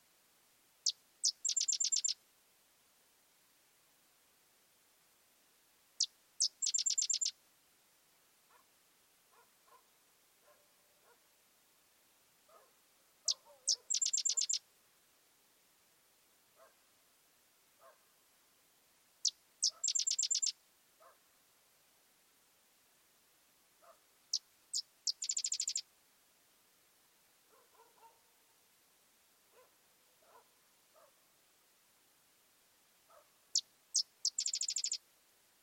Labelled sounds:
Sedge Wren (Cistothorus stellaris)
- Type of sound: song